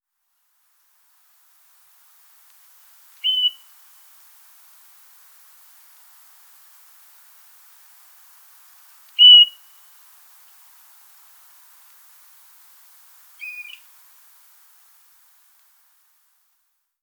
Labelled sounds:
European Golden Plover (Pluvialis apricaria)
- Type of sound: nocturnal flight call
- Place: Ida Gerhard, Netherlands
- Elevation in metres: 10
- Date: 2022-11-18 06:49